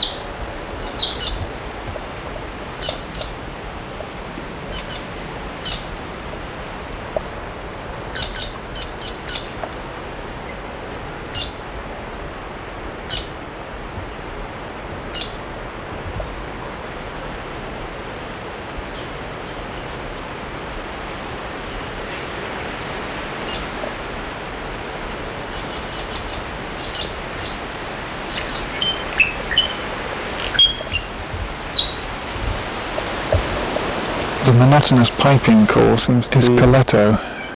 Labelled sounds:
Coleto (Sarcops calvus)
- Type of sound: call